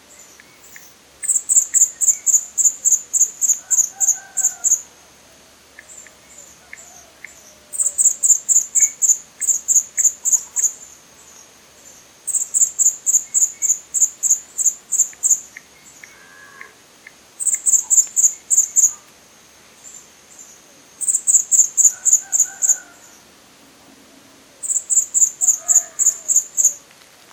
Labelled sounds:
Glittering-throated Emerald (Chionomesa fimbriata)